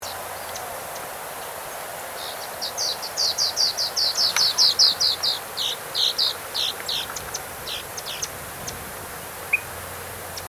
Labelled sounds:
Verdin (Auriparus flaviceps)
- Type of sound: call
- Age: adult
- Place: Picacho State Recreation Area, Imperial County, California, United States
- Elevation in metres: 60
- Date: 2021-04-21 08:00
- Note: About 10m away in palo verde. Near dependent young so possibly alarm calls. Other times I've heard this call it seems to have been in alarm